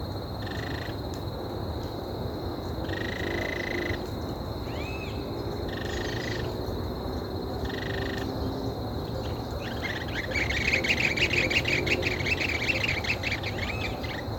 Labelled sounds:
Panamanian Tyrannulet (Phylloscartes flavovirens)
- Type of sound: alarm call, duet, song
- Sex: female, male
- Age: juvenile
- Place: Goiânia, Goiânia, State of Goiás, Brazil
- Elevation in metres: 800
- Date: 2022-04-27 07:00